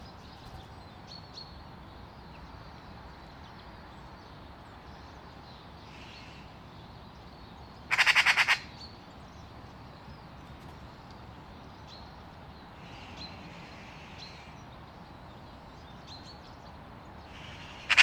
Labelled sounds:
Eurasian Magpie (Pica pica)
- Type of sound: alarm call, call
- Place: Gemeinde Schlins (near Schlins), Feldkirch, Vorarlberg, Austria
- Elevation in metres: 550
- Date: 2021-02-18 07:50